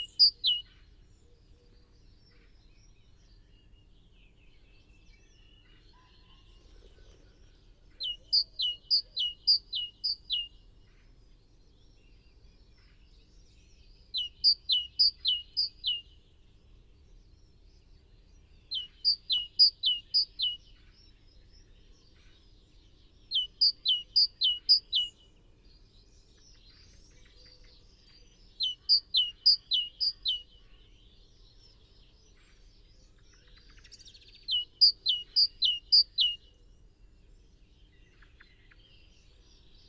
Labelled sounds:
Great Tit (Parus major)
- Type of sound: call